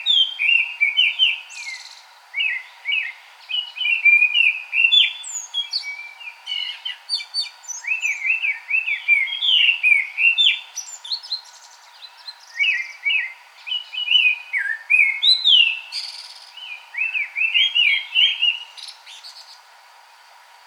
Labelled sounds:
Grey-winged Blackbird (Turdus boulboul)
- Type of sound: dawn song